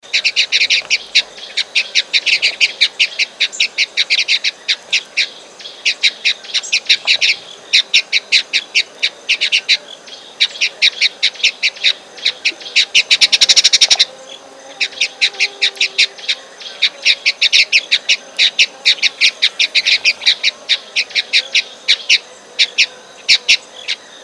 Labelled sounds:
Dusky Indigobird (Vidua funerea)
- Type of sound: call, green-backed camaroptera
- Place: Kurisa Moya, Tzaneen, Limpopo, South Africa
- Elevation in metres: 1500
- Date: 2019-01-16 08:30